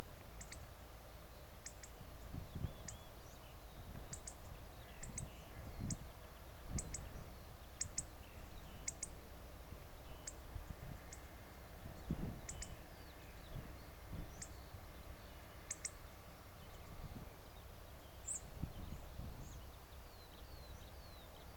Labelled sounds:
Hawfinch (Coccothraustes coccothraustes)
- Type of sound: call
- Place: Arrondissement de Châlons-en-Champagne (near Vassimont-et-Chapelaine), Marne, Grand Est, France
- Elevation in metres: 160
- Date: 2023-03-29 09:00